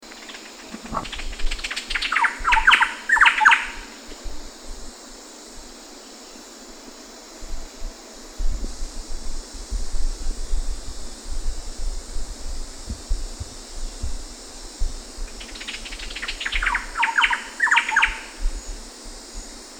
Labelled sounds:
Thrush-like Wren (Campylorhynchus turdinus)
- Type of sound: song
- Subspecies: turdinus
- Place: Taquara - Belmonte, Bahia, Brazil
- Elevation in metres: 220
- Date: 2012-05-23 06:00